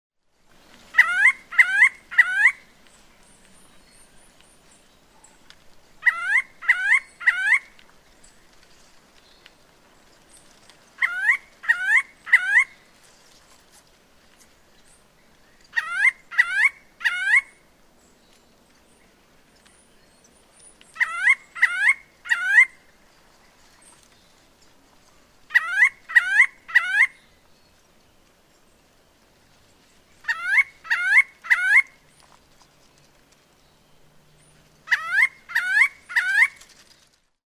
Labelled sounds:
Ruddy Foliage-gleaner (Clibanornis rubiginosus)
- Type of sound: song
- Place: Finca Rubel Chaim, Alta Verapaz, Guatemala
- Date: 2024-02-17 17:00